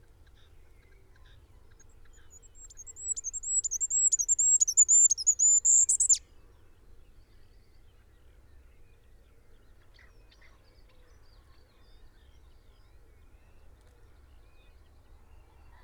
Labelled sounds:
Goldcrest (Regulus regulus)
- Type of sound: song
- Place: Ryedale District (near Helperthorpe), North Yorkshire, England, United Kingdom
- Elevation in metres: 80
- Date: 2015-04-06 05:50